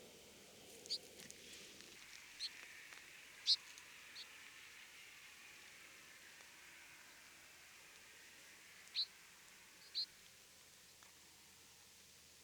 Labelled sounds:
Pallas's Reed Bunting (Emberiza pallasi)
- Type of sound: flight call, raspy call
- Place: Altanteel, Zereg, Khovd, Mongolia
- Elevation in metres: 1100
- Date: 2022-09-02 09:30